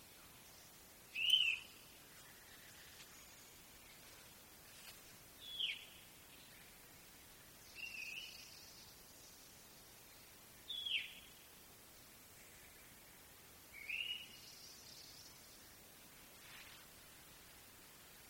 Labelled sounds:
Streaked Wren-Babbler (Gypsophila brevicaudata)